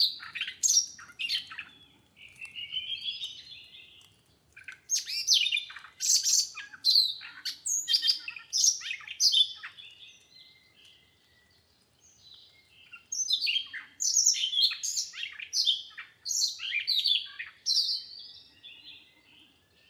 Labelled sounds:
Siberian Rubythroat (Calliope calliope)
- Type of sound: song